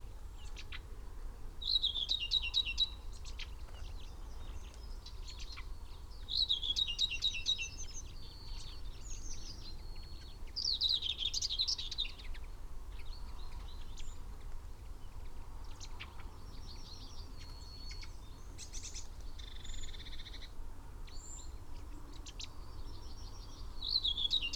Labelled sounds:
Common Whitethroat (Curruca communis)
- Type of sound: song
- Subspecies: communis
- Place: Ryedale District, (near Helperthorpe), North Yorkshire, England, United Kingdom
- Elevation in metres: 90
- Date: 2019-07-19 06:19
- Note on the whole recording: Whitethroat song ..? ... not filtered ... SASS ... background noise ... the usual jumble of notes ... just the returning phrase/element causing doubt /bit of confusion ..?